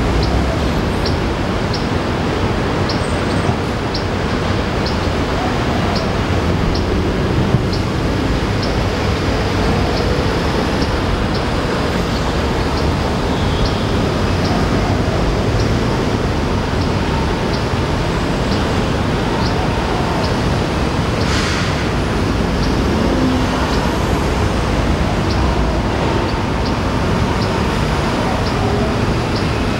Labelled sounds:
Javan Munia (Lonchura leucogastroides)
- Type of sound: call